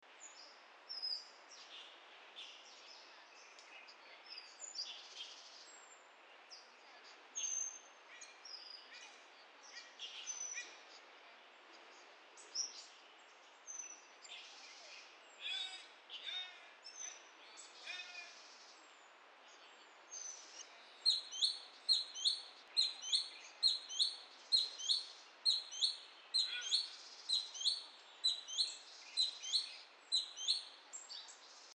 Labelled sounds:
Crested Goshawk (Accipiter trivirgatus)
- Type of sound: call
- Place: Minhang Sports Park, Shanghai, China
- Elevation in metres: 10
- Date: 2021-05-29 05:26